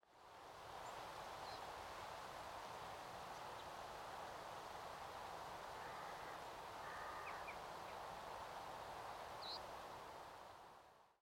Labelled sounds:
Common Reed Bunting (Emberiza schoeniclus)
- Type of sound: call, flight call
- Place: Arrondissement Brugge (near Knokke-Heist), West Flanders, Flanders, Belgium
- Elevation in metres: 0
- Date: 2022-10-30 12:30